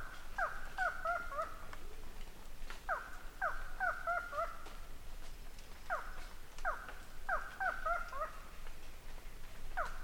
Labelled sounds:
Cryptic Forest Falcon (Micrastur mintoni)